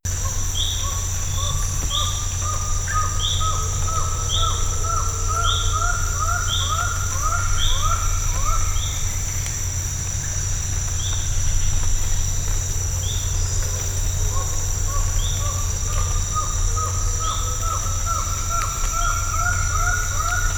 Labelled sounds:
Slaty-backed Forest Falcon (Micrastur mirandollei)
- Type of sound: song
- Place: Pipeline Road, Soberania National Park, Panama
- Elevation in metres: 70
- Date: 2017-06-01 05:47
- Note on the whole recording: Singing in the semi-darkness of early morning. A Central American Agouti (Dasyprocta punctata) called twice (0:46)